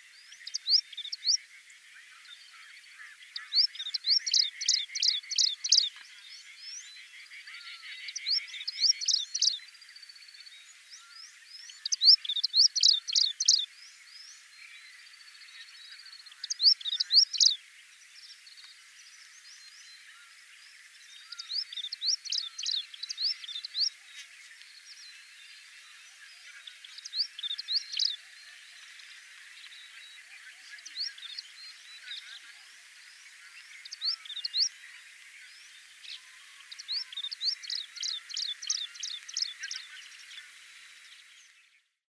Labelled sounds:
Rufous-fronted Prinia (Prinia buchanani)
- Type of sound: song